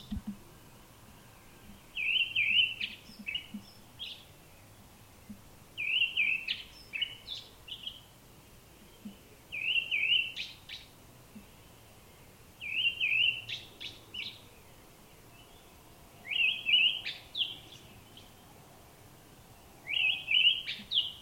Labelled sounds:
Olive Thrush (Turdus olivaceus)
- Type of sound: song
- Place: Grahamstown, Western District, Eastern Cape, South Africa
- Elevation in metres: 600
- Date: 2015-08-15 06:30
- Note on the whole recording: Bird singing early before sunrise on a late winter's morning in a suburban garden